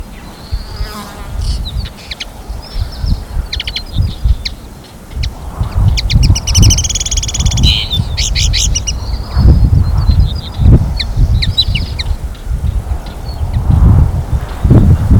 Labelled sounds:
Common Linnet (Linaria cannabina)
- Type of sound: song
- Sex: male
- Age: adult
- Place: Arrondissement de Castellane (near Soleilhas), Alpes-de-Haute-Provence, Provence-Alpes-Côte d'Azur, France
- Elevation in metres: 1600
- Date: 2022-06-15 12:00
- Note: amplification 24 db